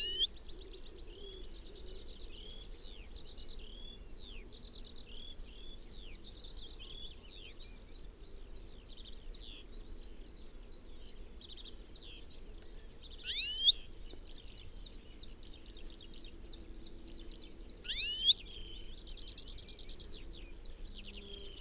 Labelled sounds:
European Goldfinch (Carduelis carduelis)